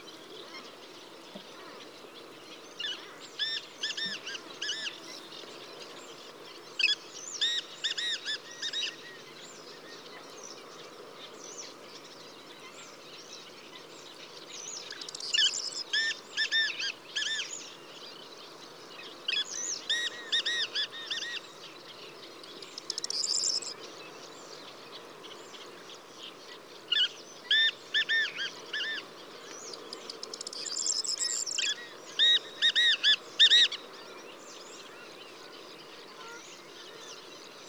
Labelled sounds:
Black Francolin (Francolinus francolinus)
- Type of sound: song